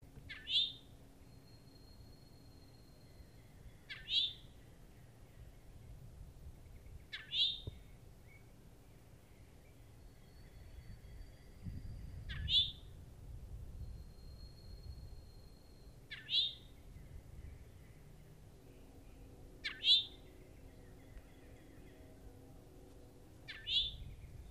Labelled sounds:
Eastern Towhee (Pipilo erythrophthalmus)
- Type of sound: call
- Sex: male
- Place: Key Cave NWR, Lauderdale County, Alabama, United States
- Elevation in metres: 160
- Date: 2018-04-08 08:00
- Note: Male calling from the shrubbery at a distance of 30 feet